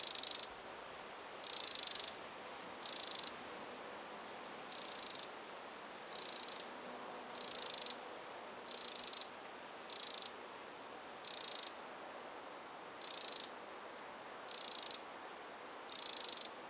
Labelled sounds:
Eurasian Wren (Troglodytes troglodytes)
- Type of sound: alarm call